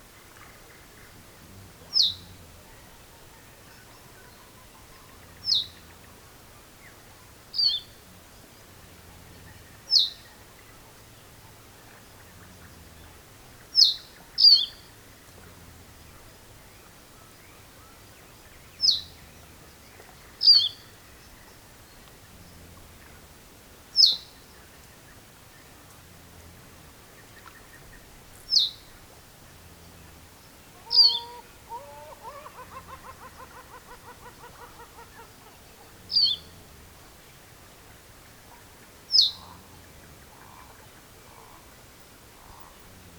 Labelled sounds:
Common Reed Bunting (Emberiza schoeniclus)